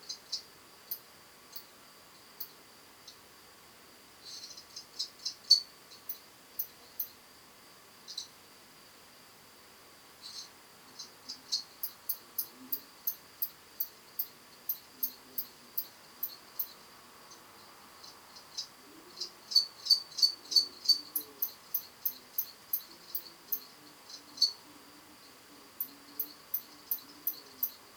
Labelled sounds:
Two-spotted Cricket (Gryllus bimaculatus)
- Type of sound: calling song